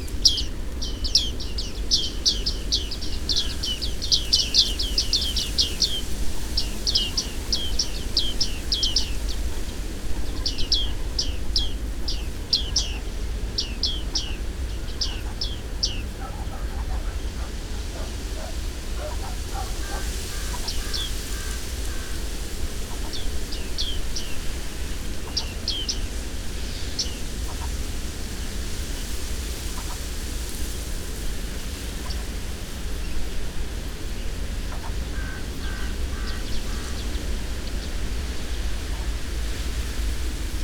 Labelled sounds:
Bearded Reedling (Panurus biarmicus)
- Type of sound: call